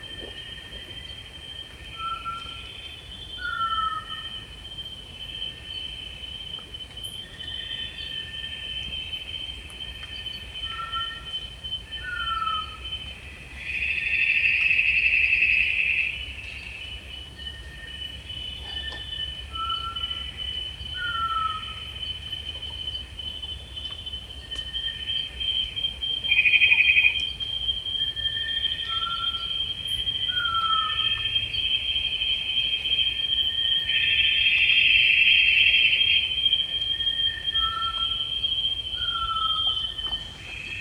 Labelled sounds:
Mindanao Scops Owl (Otus mirus)
- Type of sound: song
- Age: adult
- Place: Malaybalay City (near Malaybalay), Bukidnon, Northern Mindanao, Philippines
- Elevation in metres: 1700
- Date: 2024-02-20 04:40